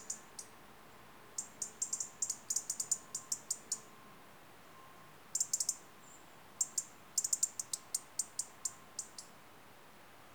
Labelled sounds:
European Robin (Erithacus rubecula)
- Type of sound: call